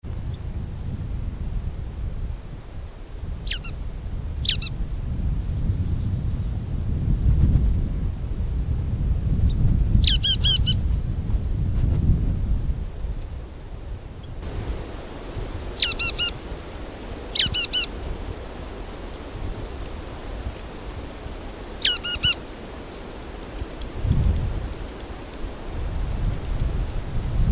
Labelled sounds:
Brown-headed Nuthatch (Sitta pusilla)
- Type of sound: call, song
- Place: Splinter Hill Bog, Perdido, Alabama, United States
- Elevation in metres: 200
- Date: 2010-10-15